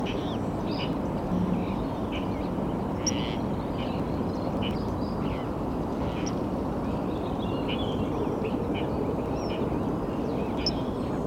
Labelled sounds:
Gadwall (Mareca strepera)
- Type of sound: call, flight call
- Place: Saclay, Les 3 mares, Essonne, Île-de-France, France
- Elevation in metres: 150
- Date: 2021-03-22 07:30